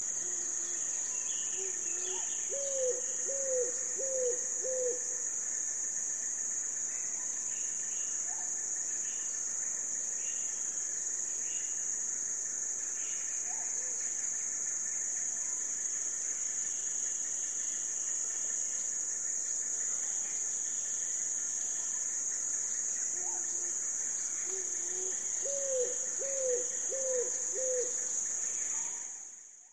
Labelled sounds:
Western Bronze-naped Pigeon (Columba iriditorques)
- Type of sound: song
- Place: Forêt classée du Mont Tonkoui, Man, Montagnes District, Ivory Coast
- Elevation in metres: 1100
- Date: 2020-01-12 08:00